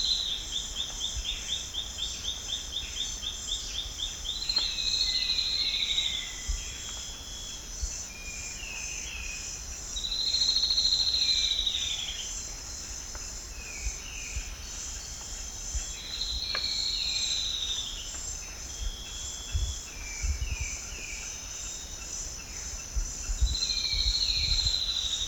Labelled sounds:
Spot-winged Antbird (Myrmelastes leucostigma)
- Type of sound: song